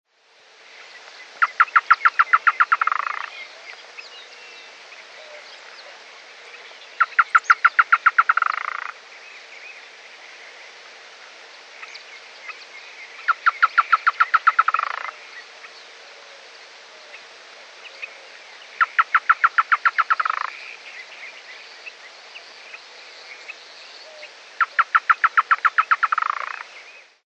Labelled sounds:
Chotoy Spinetail (Schoeniophylax phryganophilus)
- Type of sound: song
- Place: Mercedes, Corrientes, Argentina
- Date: 1999-11-26